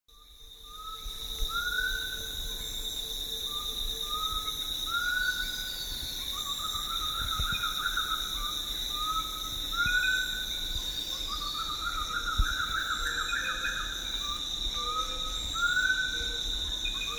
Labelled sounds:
Black Cuckoo (Cuculus clamosus)
- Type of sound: song
- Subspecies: gabonensis
- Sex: male
- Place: American University of Central Africa (AUCA), Equatorial Guinea
- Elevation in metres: 650
- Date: 2016-01-09 10:00
- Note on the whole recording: Bird singing in response to a whistled imitation of its song. This bird, part of a pair of Cuculus clamosus, was later seen and confirmed to be of the subspecies gabonensis. It was flying around its territory after I whistled, staying to the highest parts of the emergent trees. Both the regular song and the upslurred notes are the Cuculus clamosus. eBird checklist